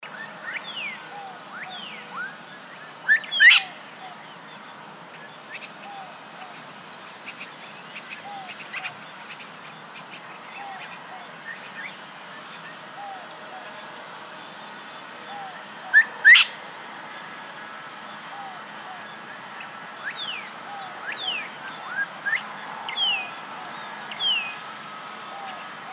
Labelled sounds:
Crested Bobwhite (Colinus cristatus)
- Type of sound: song
- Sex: male
- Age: adult
- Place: La Paz, Departamento de La Paz, Honduras
- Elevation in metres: 600
- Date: 2020-07-24 08:00
- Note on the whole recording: Grabaciones realizadas en en el hotspot de eBird "lagunas de oxidación, La Paz" con una grabadora Olympuras LS-P4 y un micrófono Sennheiser ME66/K6 con un windshield Auray WSS-2012. es un remanente de bosque seco secundario en un paisaje productivo. estaba a 25 metros de distancia